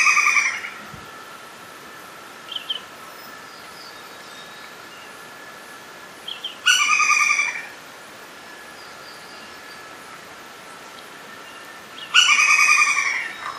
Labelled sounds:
Lineated Woodpecker (Dryocopus lineatus)